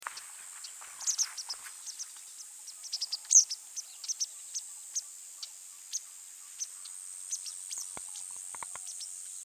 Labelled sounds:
White Wagtail (Motacilla alba)
- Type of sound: call
- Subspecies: leucopsis
- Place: Kiat Ngong wetland, Laos
- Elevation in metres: 150
- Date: 2008-12-20 06:00